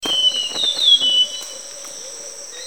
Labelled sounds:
Rusty Mouse-warbler (Origma murina)
- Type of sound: song
- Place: Nymbokrang, Indonesia
- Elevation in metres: 206
- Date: 2019-08-19 08:24